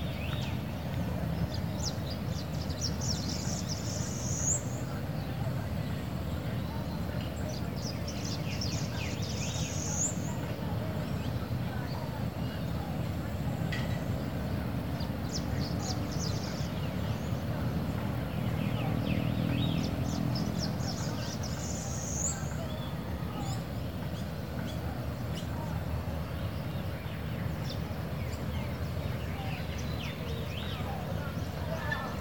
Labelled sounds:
Blue-and-white Swallow (Pygochelidon cyanoleuca)
- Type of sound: song